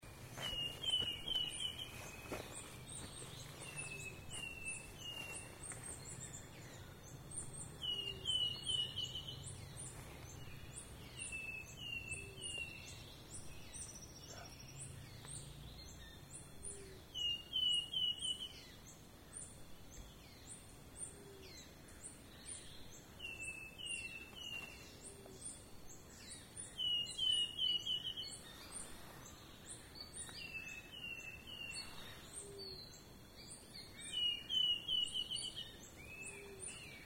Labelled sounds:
Recurve-billed Bushbird (Clytoctantes alixii)
- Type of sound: song
- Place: Ocaña, Agua de la Virgen, Cerro de la virgen, Norte de Santander, Colombia
- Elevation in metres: 1570
- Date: 2013-06-21 07:00